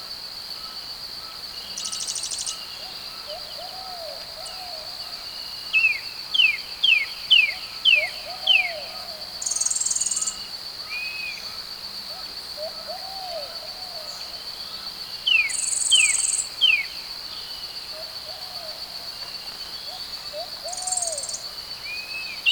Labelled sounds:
Yellow-faced Grassquit (Tiaris olivaceus)
- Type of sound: song